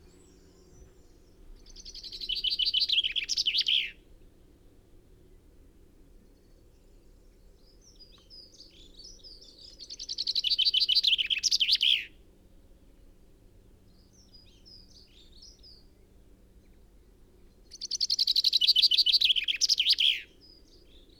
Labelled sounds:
Common Chaffinch (Fringilla coelebs)
- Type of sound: song
- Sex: male
- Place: Ryedale District (near Helperthorpe), North Yorkshire, England, United Kingdom
- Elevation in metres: 80
- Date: 2014-04-21 06:57